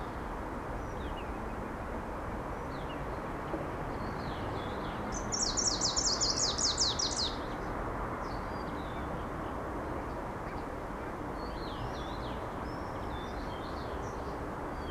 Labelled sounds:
Greenish Warbler (Phylloscopus trochiloides)
- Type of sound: song